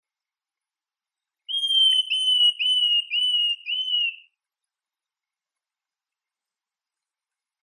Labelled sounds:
Chestnut-crowned Becard (Pachyramphus castaneus)
- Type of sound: song
- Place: Mata da Ozara, São Sebastião do Tocantins, Tocantins, Brazil
- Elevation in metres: 110
- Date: 2014-06-24 07:00